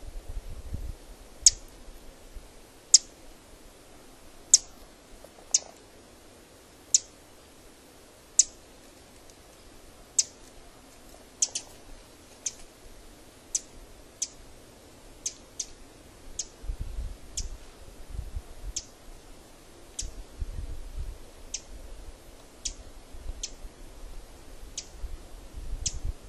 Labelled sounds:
Pacific Wren (Troglodytes pacificus)
- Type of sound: call